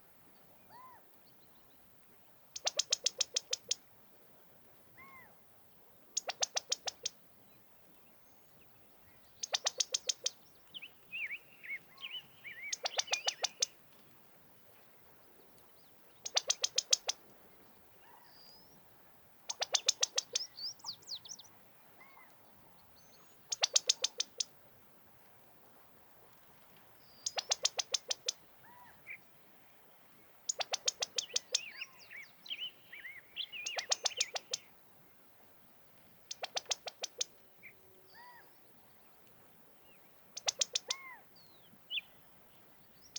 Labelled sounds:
California Quail (Callipepla californica)